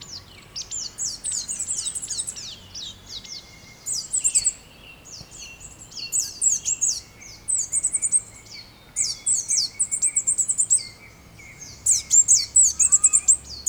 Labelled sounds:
Coal Tit (Periparus ater)
- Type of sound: call
- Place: Shimla (near Jalti), Shimla Division, Himachal Pradesh, India
- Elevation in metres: 2900
- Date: 2023-05-29 09:30